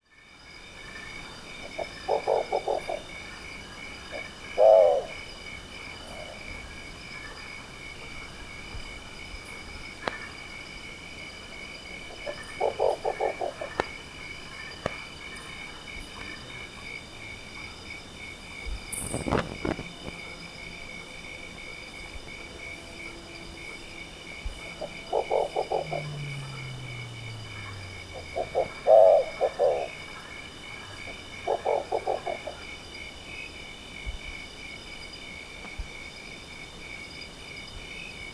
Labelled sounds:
Rusty-barred Owl (Strix hylophila)
- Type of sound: duet
- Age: adult
- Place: Campos do Jordão, São Paulo, Brazil
- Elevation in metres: 1200
- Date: 2021-03-14 23:00